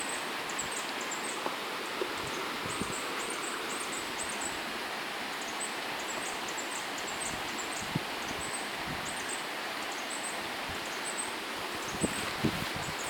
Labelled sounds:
Fire-breasted Flowerpecker (Dicaeum ignipectus)
- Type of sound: song
- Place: Wuling-farm, Heping District, Taichung City, Taiwan
- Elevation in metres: 1720
- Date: 2016-09-07 16:30
- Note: Deside the river